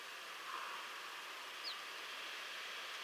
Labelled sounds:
Ortolan Bunting (Emberiza hortulana)
- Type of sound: nocturnal flight call
- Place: Plaça Vila VNG - Catalunya, Spain
- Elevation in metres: 20
- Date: 2021-04-29 00:39